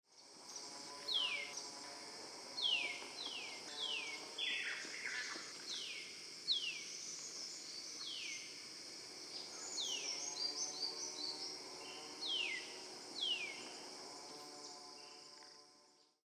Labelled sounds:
Black-browed Triller (Lalage atrovirens)
- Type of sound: song
- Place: Waigeo, Raja Ampat Islands, West Papua, Indonesia
- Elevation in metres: 750
- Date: 2014-12-29 14:02